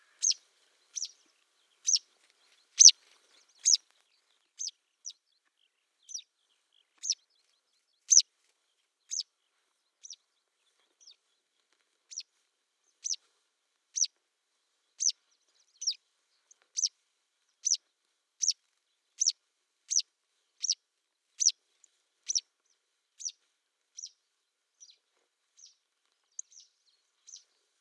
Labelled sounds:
Citrine Wagtail (Motacilla citreola)
- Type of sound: alarm call
- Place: Kabansky District, Buryatiya Republits, Russian Federation
- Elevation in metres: 460
- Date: 2019-06-23 05:00